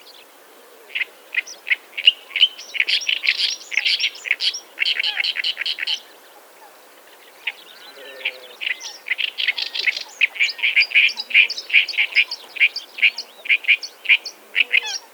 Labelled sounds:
Oriental Reed Warbler (Acrocephalus orientalis)
- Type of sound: song